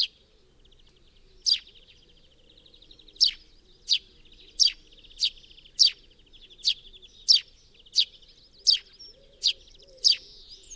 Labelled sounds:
Eurasian Tree Sparrow (Passer montanus)
- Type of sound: call